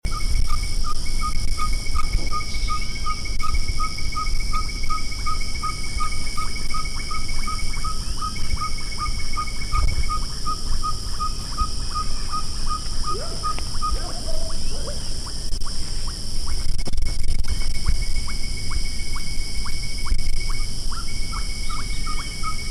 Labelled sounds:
Ferruginous Pygmy Owl (Glaucidium brasilianum)
- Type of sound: song
- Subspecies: tucumanum
- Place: Ichu Cruz, Cordoba, Argentina
- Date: 2004-11-24 20:25
- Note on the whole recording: After whistled immitation. Regarded as a separate species, Tucuman Pygmy-Owl, by HBW vol5